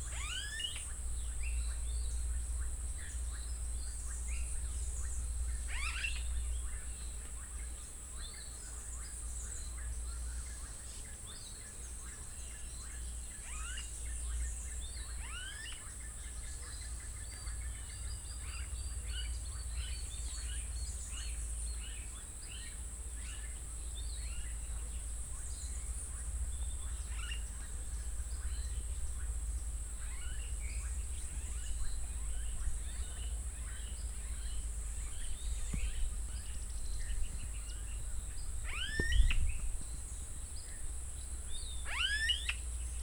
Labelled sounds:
Smooth-billed Ani (Crotophaga ani)
- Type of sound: song